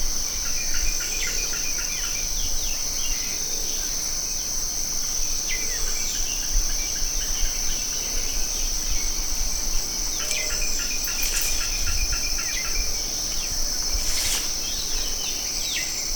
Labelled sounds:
Cockerell's Fantail (Rhipidura cockerelli)
- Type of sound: call